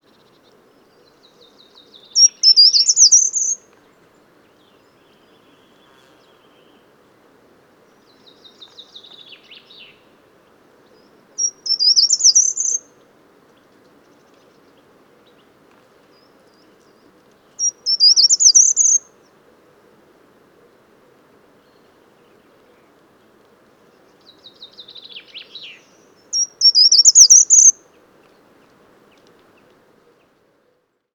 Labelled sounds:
Short-toed Treecreeper (Certhia brachydactyla)
- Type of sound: song
- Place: PN de Monfrague, Extremadura, Spain
- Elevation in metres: 280
- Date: 2013-04-06 15:10